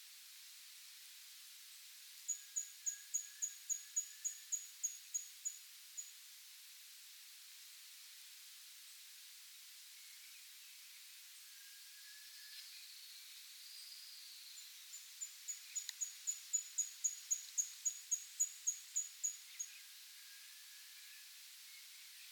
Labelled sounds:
Geoffroy's Daggerbill (Schistes geoffroyi)
- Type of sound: song
- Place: Comarapa (near Quebrada), Manuel María Caballero, Departamento de Santa Cruz, Bolivia
- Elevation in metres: 1200
- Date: 2022-08-07 08:42